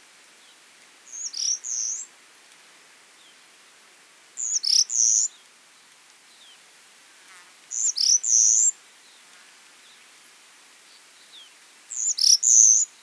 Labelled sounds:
Fiscal Flycatcher (Melaenornis silens)
- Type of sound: song